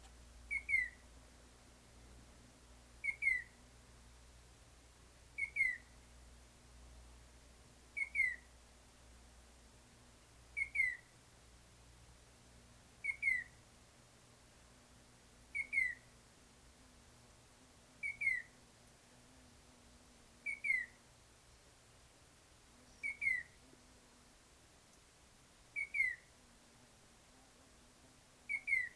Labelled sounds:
Bolivian Antpitta (Grallaria cochabambae)
- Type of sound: song
- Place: Presa Corani, KM65 Villa Tunari road, dpto. Cochabamba, Bolivia
- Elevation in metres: 3213
- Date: 2011-09-26 08:41
- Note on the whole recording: After playback. Distance to mic. 6m, seen singing 1m above ground